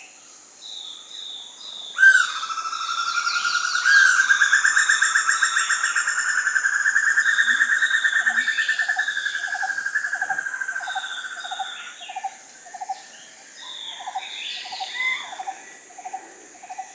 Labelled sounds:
Banded Broadbill (Eurylaimus javanicus)
- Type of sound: song
- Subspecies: pallidus
- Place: eBird Hotspot: Khao Yai NP--Nong Phak Chi, Thailand
- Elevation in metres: 750
- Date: 2024-03-15 07:00